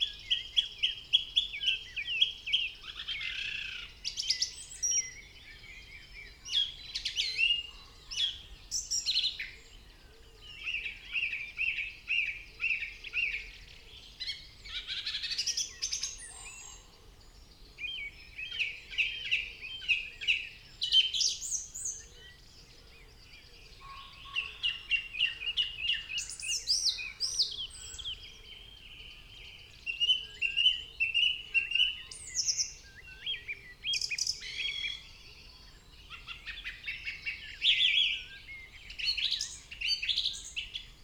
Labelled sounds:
Song Thrush (Turdus philomelos)
- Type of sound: song